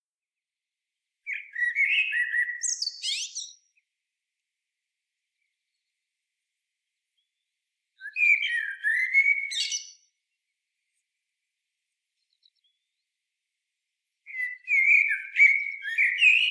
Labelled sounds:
Common Blackbird (Turdus merula)
- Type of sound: song
- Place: Detmold, Lippe, Nordrhein-Westfalen, Germany
- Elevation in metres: 140
- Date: 2016-05-26 16:24